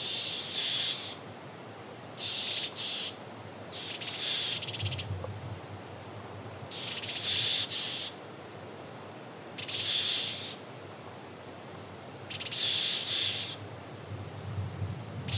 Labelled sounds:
Mexican Chickadee (Poecile sclateri)
- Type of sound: call